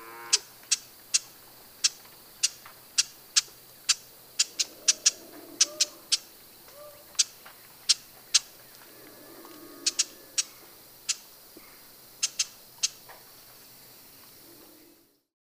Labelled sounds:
Ruby-crowned Kinglet (Corthylio calendula)
- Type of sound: call